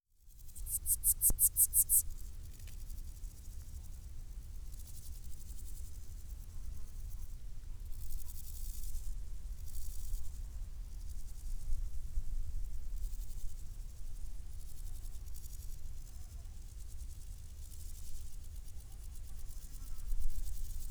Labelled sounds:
Mieg's Saddle Bush-cricket (Neocallicrania miegii)
- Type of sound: calling song
- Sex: male
- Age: adult
- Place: Monton de Trigo, Segovia, Castilla y León, Spain
- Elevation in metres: 2000
- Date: 2017-07-14 15:45
- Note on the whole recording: Temperature unknown. High-pass filtered. m10 + stereo clippy em172